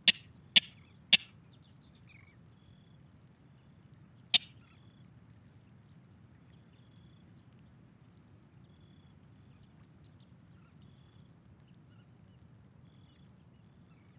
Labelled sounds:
Ridgway's Rail (Rallus obsoletus)
- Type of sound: call